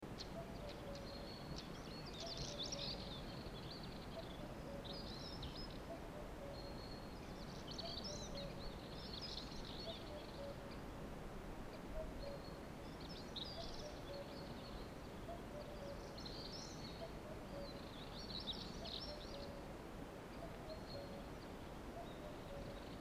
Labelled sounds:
Common Cuckoo (Cuculus canorus)
- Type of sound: Chorus of several birds, song
- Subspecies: canorus
- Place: Parentis-en-Born, Landes forest, Aquitaine, France
- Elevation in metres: 40
- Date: 2013-03-26 15:30
- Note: Use of Low Filter. Pine forest (Pinus). Song coming from the canopy. A variant of three notes. Some wind and several singing birds